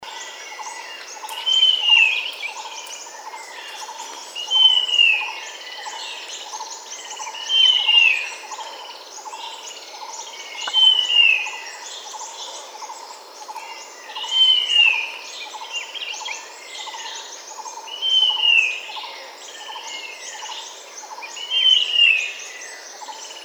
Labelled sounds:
Puff-throated Babbler (Pellorneum ruficeps)
- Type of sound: call
- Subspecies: deignani
- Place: Cát Tiên National Park, Tân Phú, Dong Nai, Vietnam
- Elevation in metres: 140
- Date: 2014-03-15 05:58